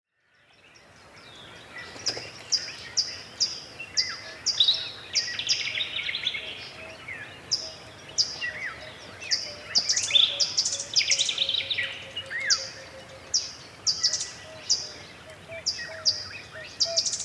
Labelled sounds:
Amethyst Sunbird (Chalcomitra amethystina)
- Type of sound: call
- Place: Makhado Local Municipality (near Louis Trichardt), Vhembe District Municipality, Limpopo, South Africa
- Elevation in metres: 1100
- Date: 2023-09-03 07:00